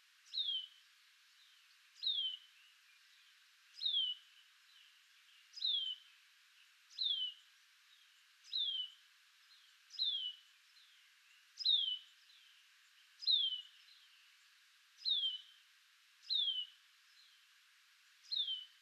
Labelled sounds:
Hutton's Vireo (Vireo huttoni)